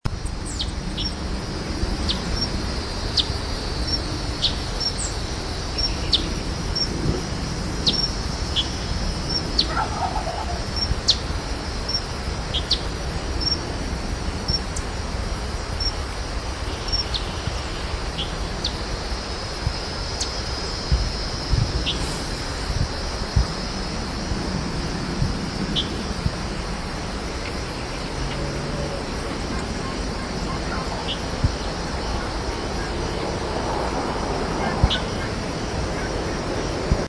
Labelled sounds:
Ruby-crowned Tanager (Tachyphonus coronatus)
- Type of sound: call
- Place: Taquaril - Petrópolis - RJ, Brazil
- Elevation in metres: 1000
- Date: 2007-04-21 17:30